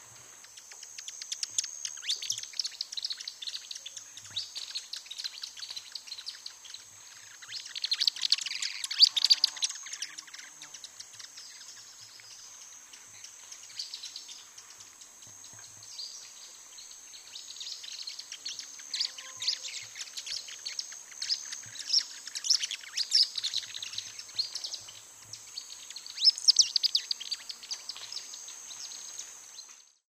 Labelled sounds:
Short-tailed Swift (Chaetura brachyura)